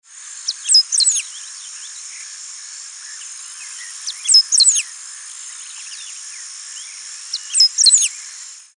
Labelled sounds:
Pampa Finch (Embernagra platensis)
- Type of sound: song
- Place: Isla Apipe Grande, Corrientes, Argentina
- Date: 1999-10-13